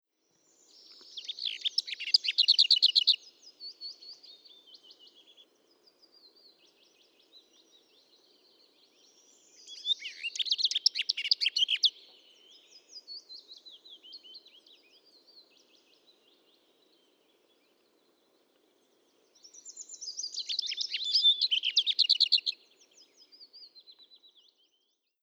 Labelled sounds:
Lesser Whitethroat (Curruca curruca)
- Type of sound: song
- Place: Sätra, Undenäs, Västergötland, Sweden
- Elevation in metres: 110
- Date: 2018-05-13 07:26